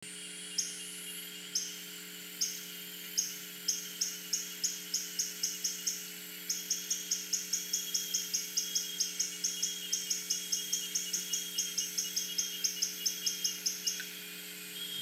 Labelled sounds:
Yellow-browed Tody-Flycatcher (Todirostrum chrysocrotaphum)
- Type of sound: song
- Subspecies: illigeri
- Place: Paragominas, Paragominas, Pará, Brazil
- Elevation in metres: 80
- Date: 2019-01-23 05:30
- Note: FCF 2605